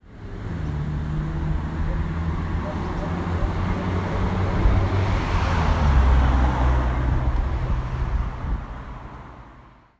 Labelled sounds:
Pheasant Coucal (Centropus phasianinus)
- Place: Shand St at Sicklefield Rd, stop 31 (near Enoggera), Brisbane City, Queensland, Australia
- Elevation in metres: 20
- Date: 2021-01-11 17:30
- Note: Hello everyone, my first try at this wonderful website I always used as a discreet listener only. This bird has been eluding us for weeks now, and I was finally able to record it despite the sadly omnipresent rumor of the road. I even saw it: black, long tail. Could it be a brush turkey? something else? Hope I find out thanks to the community